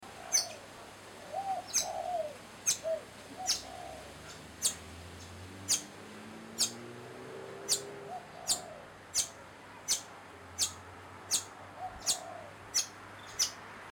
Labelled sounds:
White-plumed Honeyeater (Ptilotula penicillata)
- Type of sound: call
- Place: Coburg, Victoria, Australia
- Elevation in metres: 60
- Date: 2011-12-22 16:30
- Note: A family group, including immature birds, calling to eachother